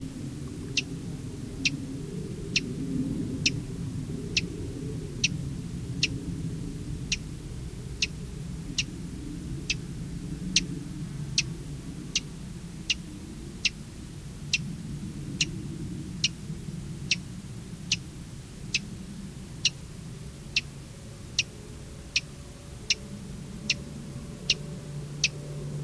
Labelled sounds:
Slate-colored Fox Sparrow (Passerella schistacea)
- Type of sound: alarm call
- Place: Mile 0.75, Upper Big Tujunga Canyon Road, San Gabriel Mountains, Los Angeles County, California, United States
- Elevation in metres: 1100
- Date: 2016-10-22 10:49